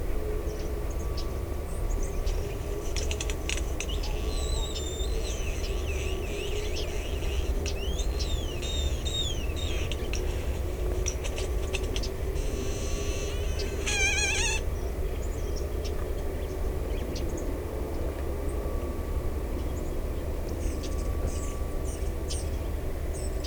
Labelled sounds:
Great-tailed Grackle (Quiscalus mexicanus)
- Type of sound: call, song
- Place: Mx, Distrito Federal, Xochimilco, Mexico
- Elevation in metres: 2200
- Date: 2020-12-13 07:00